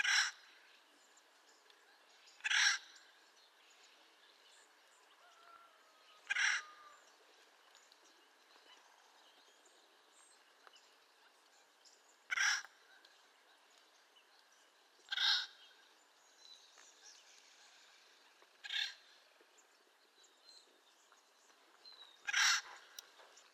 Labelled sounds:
Acorn Woodpecker (Melanerpes formicivorus)
- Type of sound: call